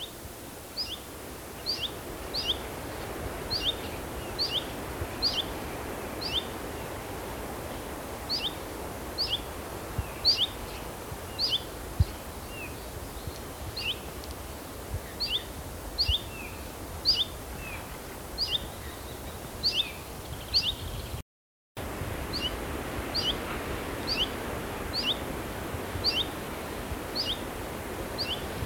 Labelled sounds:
Common Chiffchaff (Phylloscopus collybita)
- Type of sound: alarm call